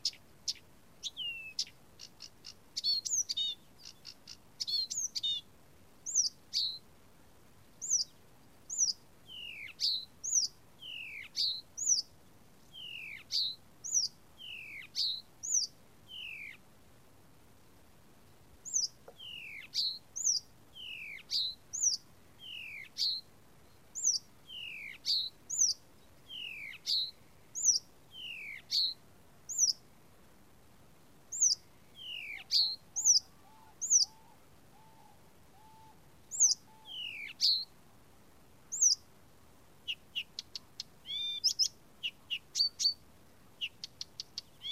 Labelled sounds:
Blyth's Reed Warbler (Acrocephalus dumetorum)
- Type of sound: song